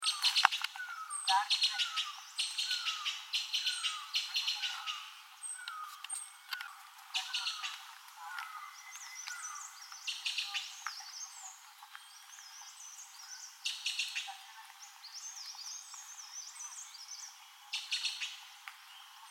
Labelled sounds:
Red-billed Blue Magpie (Urocissa erythroryncha)
- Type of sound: call
- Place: Bhimtal, Nainital, Uttarakhand, India
- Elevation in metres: 1500
- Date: 2016-04-03 17:00